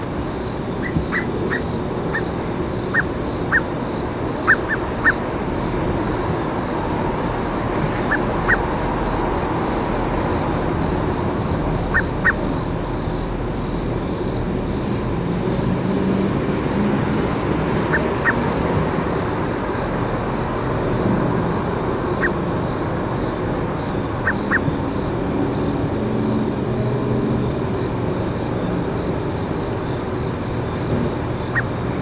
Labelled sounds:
Common Poorwill (Phalaenoptilus nuttallii)
- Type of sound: flight call
- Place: East Loma Alta Drive, Altadena, Los Angeles County, California, United States
- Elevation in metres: 460
- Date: 2017-12-02 20:32
- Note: Flight calls recorded from a bird perched on a steep slope at the boundary between chaparral and a suburban neighborhood. Seen by its eye shine. Some of the sounds probably occurred when the bird flew out to pursue bugs. Equipment: Sony PCM-M10 recorder, a Sennheiser ME62 microphone, and a Telinga 22 inc h parabolic dish. Edits: trimmed and normalized to -3 dB